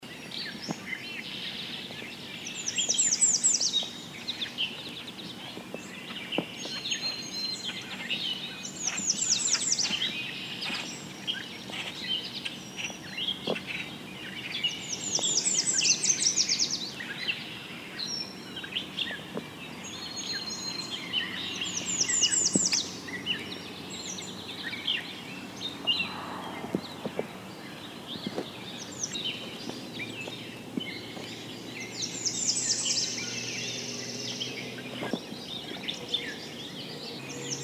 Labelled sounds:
American Redstart (Setophaga ruticilla)
- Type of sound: song
- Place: Dryden (near Ithaca), Tompkins County, New York, United States
- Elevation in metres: 400
- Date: 2018-06-24 07:30